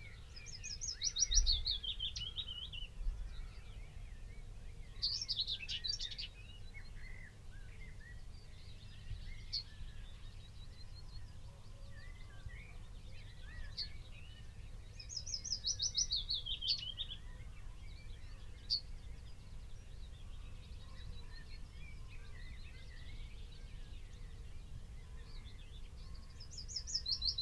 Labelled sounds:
Willow Warbler (Phylloscopus trochilus)
- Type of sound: song